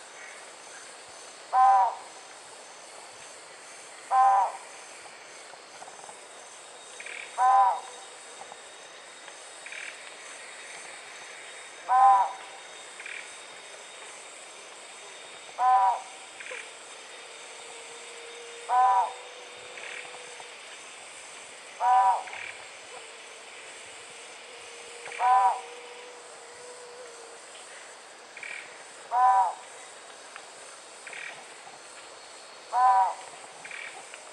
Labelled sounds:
Broad-billed Motmot (Electron platyrhynchum)